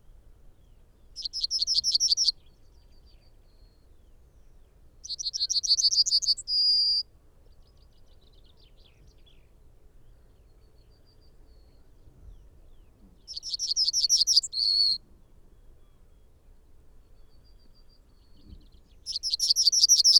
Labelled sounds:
Yellowhammer (Emberiza citrinella)
- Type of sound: song